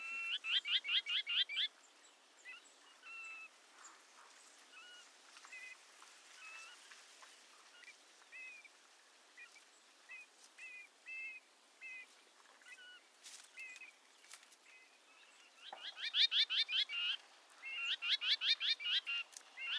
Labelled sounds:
Common Whitethroat (Curruca communis)
- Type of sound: alarm call
- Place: Kvismaren, Närke, Sweden
- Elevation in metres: 30
- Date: 2016-05-27 16:29